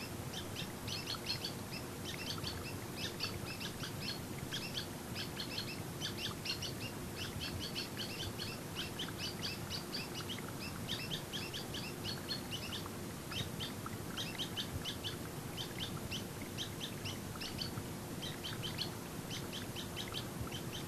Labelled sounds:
Creamy-crested Spinetail (Cranioleuca albicapilla)